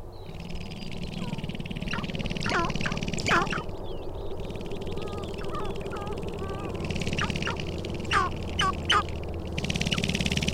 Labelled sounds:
Sharp-tailed Grouse (Tympanuchus phasianellus)